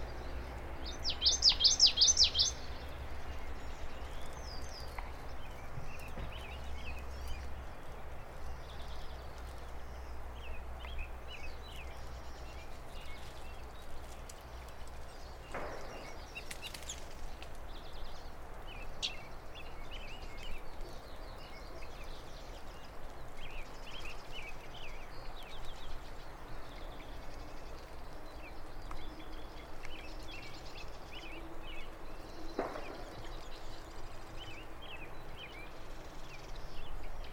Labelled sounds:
Common Yellowthroat (Geothlypis trichas)
- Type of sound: song